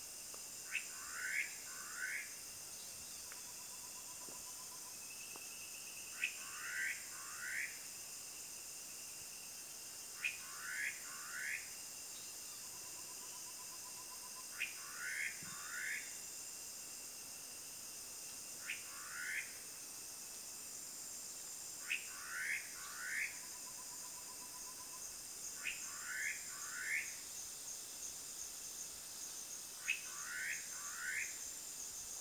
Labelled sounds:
Finsch's Rufous Thrush (Stizorhina finschi)
- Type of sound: masl approx call